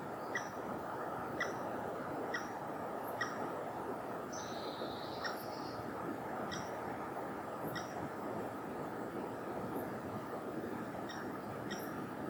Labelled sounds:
Grey-headed Woodpecker (Picus canus)